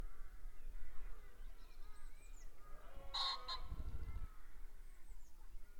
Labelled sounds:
Common Pheasant (Phasianus colchicus)
- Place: Great Britain (near Fordon), East Riding of Yorkshire, England, United Kingdom
- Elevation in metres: 80
- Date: 2021-04-26 21:30